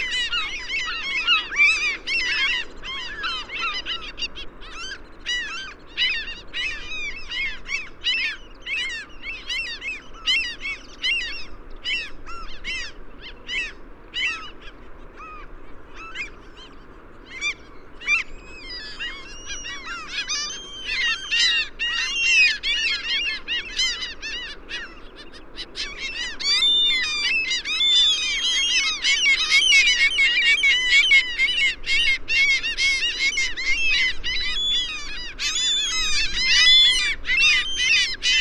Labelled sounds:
Common Gull (Larus canus)